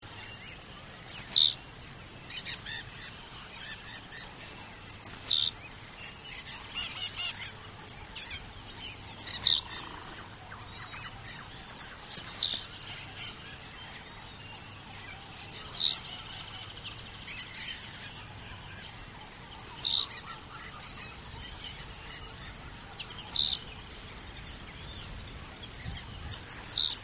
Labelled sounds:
Blue-black Grassquit (Volatinia jacarina)
- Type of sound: song
- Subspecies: jacarina
- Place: Near Trinidad, along the road to Santa Cruz, Beni, Bolivia
- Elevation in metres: 125
- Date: 1997-02-19